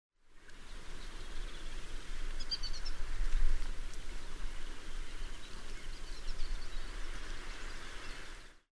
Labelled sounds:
Brown-throated Martin (Riparia paludicola)
- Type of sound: call
- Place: Bemanevika, Mahajanga, Madagascar
- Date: 2012-10-06 07:00